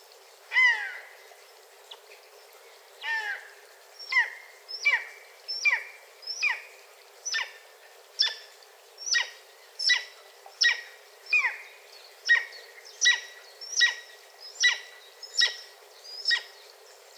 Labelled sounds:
Common Buzzard (Buteo buteo)